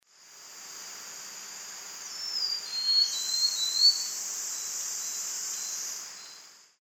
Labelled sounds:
Rufous-backed Fantail (Rhipidura rufidorsa)
- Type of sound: song
- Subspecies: rufidorsa
- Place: Upper Nena River, West Sepik Province, Papua New Guinea
- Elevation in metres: 450
- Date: 2009-10-13 07:45